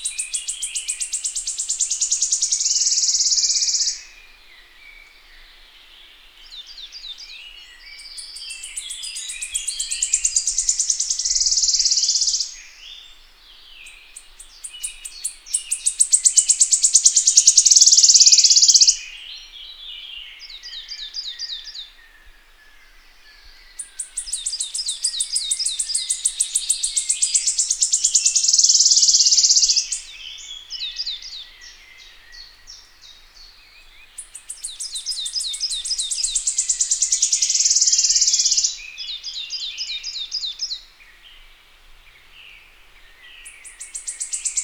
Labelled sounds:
Wood Warbler (Phylloscopus sibilatrix)
- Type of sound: song